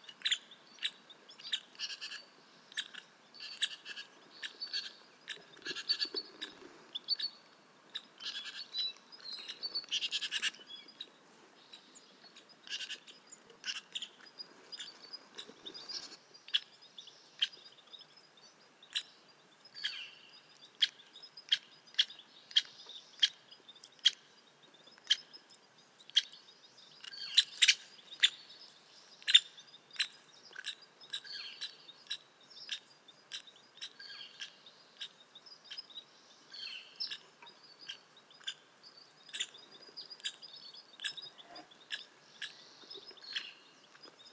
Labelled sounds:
Nuttall's Woodpecker (Dryobates nuttallii)
- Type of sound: call